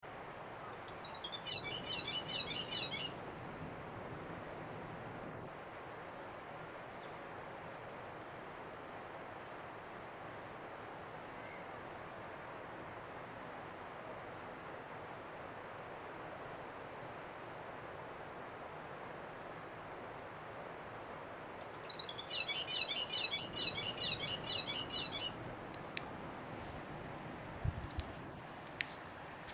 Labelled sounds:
Scarlet-bellied Mountain Tanager (Anisognathus igniventris)
- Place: Santospamba - Tres cascadas Guamani (near Quito), Distrito Metropolitano de Quito, Pichincha, Ecuador
- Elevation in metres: 3302
- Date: 2021-07-17 10:30